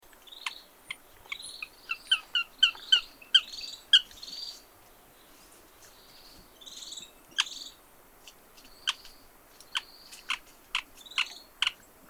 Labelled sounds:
Bar-bellied Woodpecker (Veniliornis nigriceps)
- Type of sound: call
- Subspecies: pectoralis
- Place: Apalla-Andamarca Road, Junin, Peru
- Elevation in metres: 3200
- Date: 2011-09-30 10:00
- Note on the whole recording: response to playback from a female bird foraging low in dense roadside growth